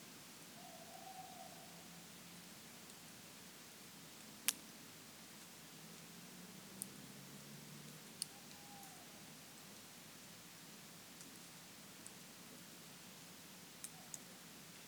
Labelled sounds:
Tawny Owl (Strix aluco)
- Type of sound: song